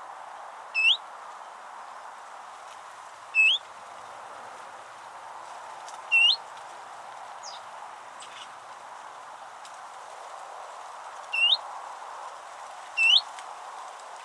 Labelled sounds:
Willow Warbler (Phylloscopus trochilus)
- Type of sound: call